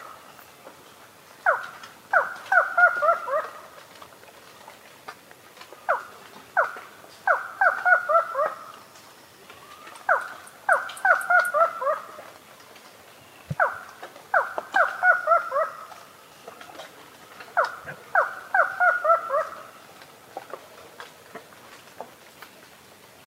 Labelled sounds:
Cryptic Forest Falcon (Micrastur mintoni)
- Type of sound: song